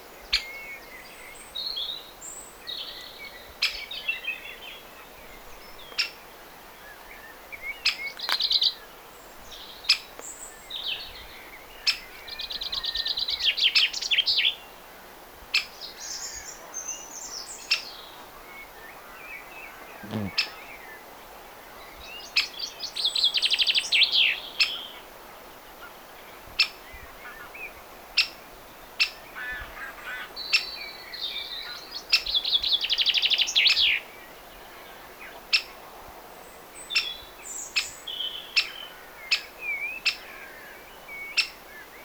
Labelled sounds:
Great Spotted Woodpecker (Dendrocopos major)
- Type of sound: call
- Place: Rearsby, Leicestershire, England, United Kingdom
- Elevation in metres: 50
- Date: 2020-05-19 20:18
- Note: Comments: None. Recording modifications: Normalised peak amplitude to -1.0 db. Recorded using Olympus LS-P1. Habitat (inc. vegetation and level): Hedgerow near fields. Bird in the canopy of a willow. Behaviour: Bird calling while moving on the branches. Sex (with ID cues): None. Weather and other conditions: Clear evening. Comments on other birds: European robin and common chaffinch singing throughout. Greylag geese calling during fly-over at the end of the recording